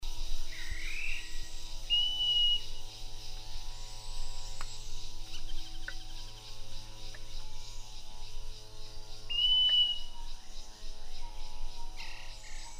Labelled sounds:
Streaked Wren-Babbler (Gypsophila brevicaudata)
- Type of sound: call
- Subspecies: leucosticta
- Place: Fraser's Hill, Pahang, Malaysia
- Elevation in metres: 1150
- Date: 2011-06-12 08:20